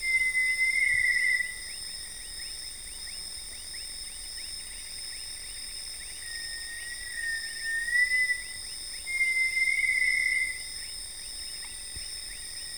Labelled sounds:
Little Tinamou (Crypturellus soui)
- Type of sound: song